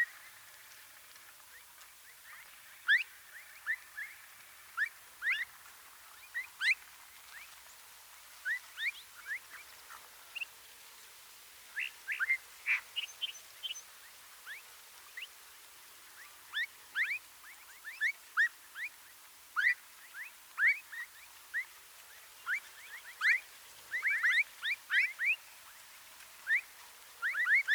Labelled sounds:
Lark Bunting (Calamospiza melanocorys)